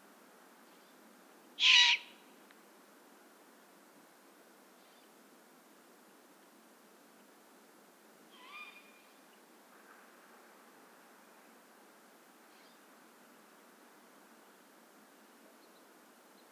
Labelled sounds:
Great Horned Owl (Bubo virginianus)